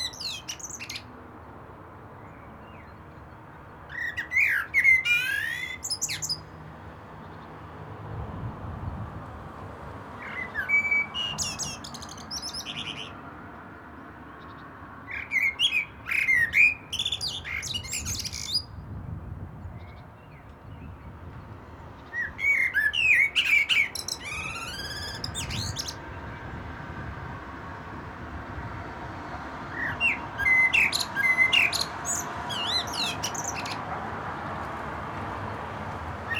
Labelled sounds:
Common Blackbird (Turdus merula)
- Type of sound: song